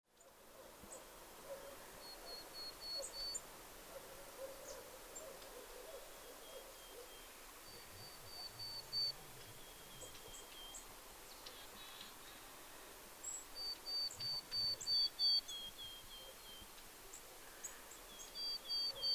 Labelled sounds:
Willow Tit (Poecile montanus)
- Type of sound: song, subsong
- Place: Biebrza Marshes, Kapice, Poland
- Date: 2010-02-20 11:30
- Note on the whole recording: Rather subsong but interesting - birds were gathered in winter flock but some time separated beginning to singing the songs. Subspecies probable